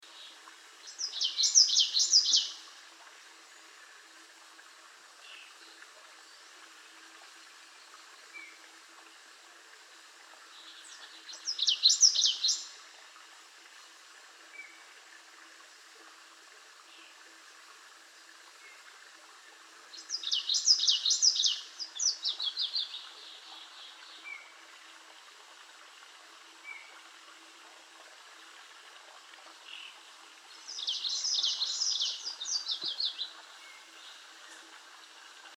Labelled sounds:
Common Yellowthroat (Geothlypis trichas)
- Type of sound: song
- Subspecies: chryseola
- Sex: male
- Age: adult
- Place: San Bernardino National Wildlife Refuge, Cochise County, Arizona, United States
- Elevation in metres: 1100
- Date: 2022-07-28 07:31
- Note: flew down at the end from an interior perch 12 m up inside a cottonwood crown over a pond